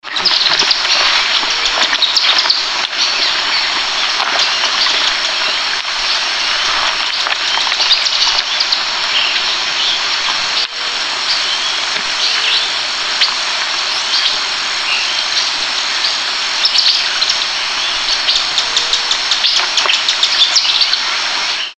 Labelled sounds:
Short-tailed Swift (Chaetura brachyura)
- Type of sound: song
- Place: Puerto Nariño, Amazonas, Colombia
- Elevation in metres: 90
- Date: 2019-07-20 07:00